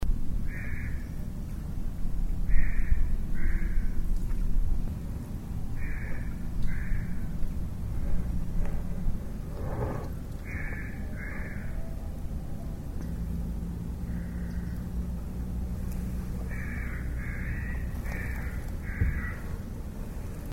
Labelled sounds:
Slender-billed Crow (Corvus enca)
- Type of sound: call
- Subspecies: celebensis
- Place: Sulawesi: mangroves north of Tangkoko, Indonesia
- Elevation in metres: 0
- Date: 2011-08-25 06:30
- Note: Over mangrove forest. [The taxa presently included in Corvus enca are likely to represent more than one species]